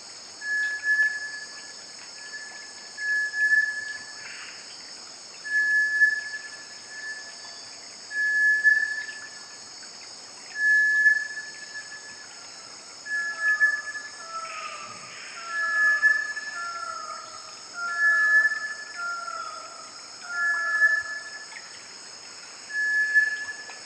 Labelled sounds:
Cinereous Tinamou (Crypturellus cinereus)
- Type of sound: song